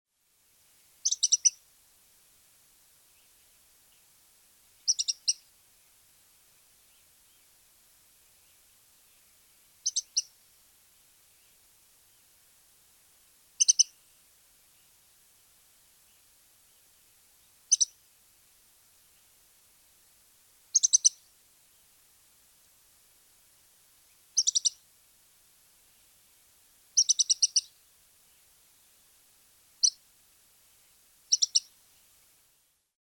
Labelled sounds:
Plain-mantled Tit-Spinetail (Leptasthenura aegithaloides)
- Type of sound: call
- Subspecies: pallida
- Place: Lago Alumine (El Puente), Villa Pehuenia, Neuquen, Argentina
- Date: 2005-01-20